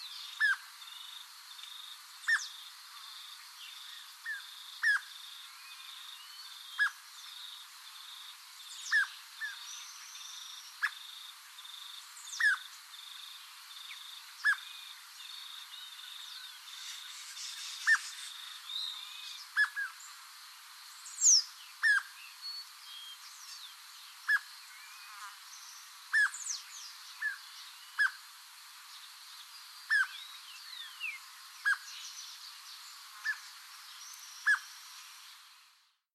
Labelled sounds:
Maranon Thrush (Turdus maranonicus)
- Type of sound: call
- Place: S04°52'22, 6'' W079°08'06, 4'' (road between Zumba and El Chorro), Ecuador
- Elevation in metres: 1200
- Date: 2015-01-08 16:00